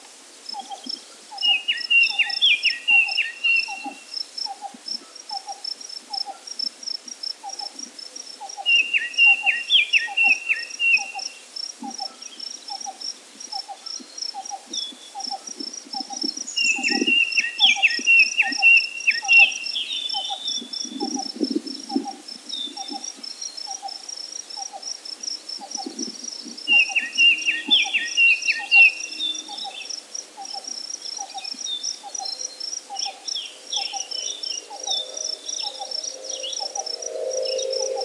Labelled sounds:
Baltimore Oriole (Icterus galbula)
- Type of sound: song
- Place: Harmony (near Niobe), Chautauqua County, New York, United States
- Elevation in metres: 440
- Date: 2002-05-19 07:00